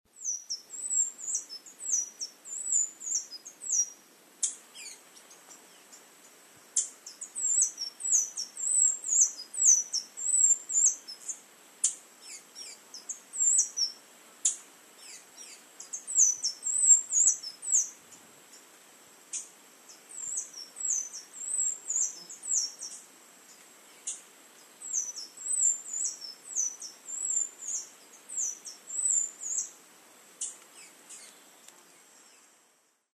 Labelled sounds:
Orange-billed Sparrow (Arremon aurantiirostris)
- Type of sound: song
- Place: La Lupe, Nicaragua
- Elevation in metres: 0